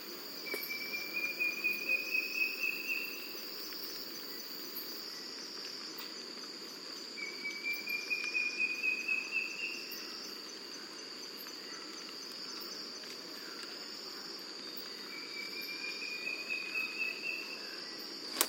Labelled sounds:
Moluccan Drongo-Cuckoo (Surniculus musschenbroeki)
- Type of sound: song
- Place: Primary hill forest, East Morotai, Morotai Island, North Maluku, Indonesia
- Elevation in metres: 450
- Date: 2017-07-13 11:30